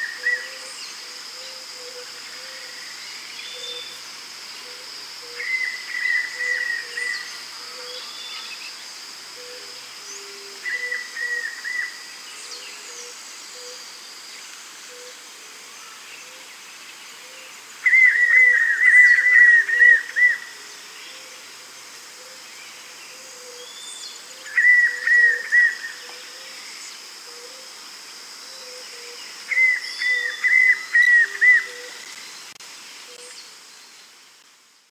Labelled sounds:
Chaco Puffbird (Nystalus striatipectus)
- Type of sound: song